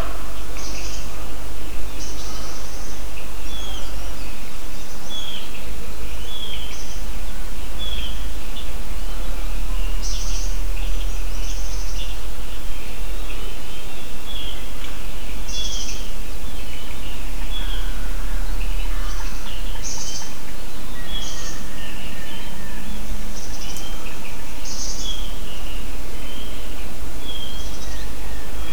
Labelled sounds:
Black-and-orange Flycatcher (Ficedula nigrorufa)
- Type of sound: call